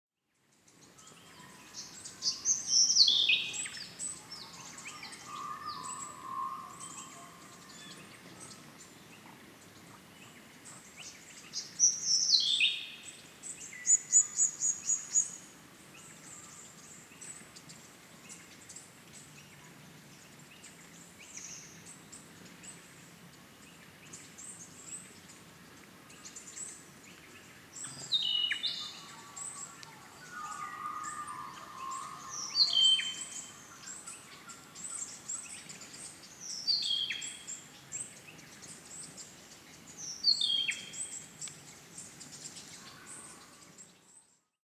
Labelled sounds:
Brown Thornbill (Acanthiza pusilla)
- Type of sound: song
- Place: Enfield State Forest, New South Wales, Australia
- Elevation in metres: 1100
- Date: 2020-06-26 08:00